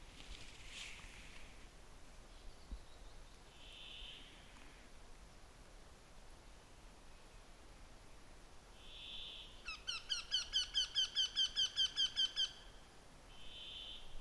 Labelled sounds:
Eurasian Wryneck (Jynx torquilla)
- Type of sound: song